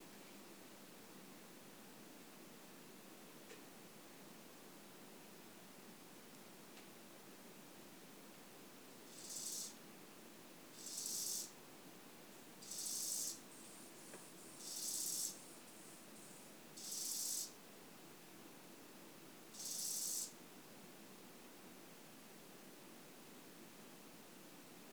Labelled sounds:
Eisentraut's Bow-winged Grasshopper (Chorthippus eisentrauti)
- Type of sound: calling song
- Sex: male
- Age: adult
- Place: Lombardia, Brescia, Passo di Croce Domini, Italy
- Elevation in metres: 1800
- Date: 1992-08-19
- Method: studio recording